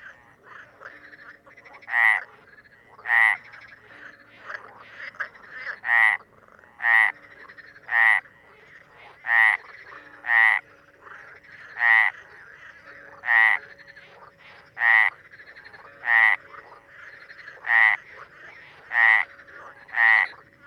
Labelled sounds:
Mediterranean Tree Frog (Hyla meridionalis)
- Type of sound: advertisement call